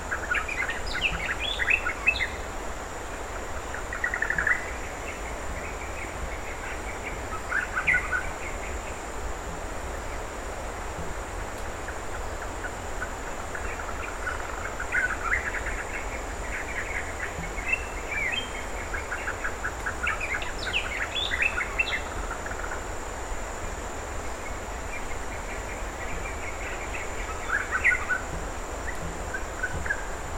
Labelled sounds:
Western Nicator (Nicator chloris)
- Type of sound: song